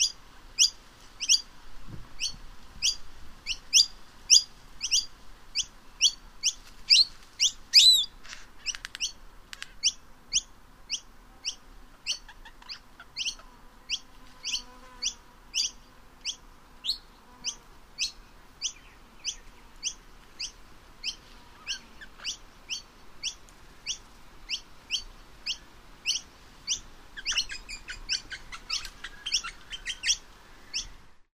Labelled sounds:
Yellow-throated Miner (Manorina flavigula)
- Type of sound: call